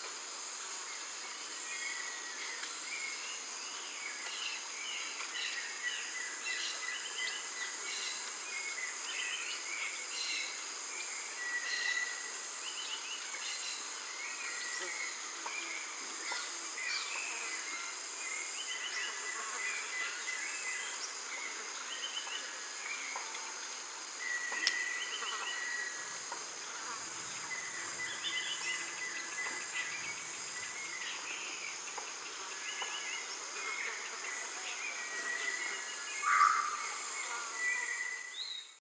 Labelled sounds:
Black-capped Tinamou (Crypturellus atrocapillus)
- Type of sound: song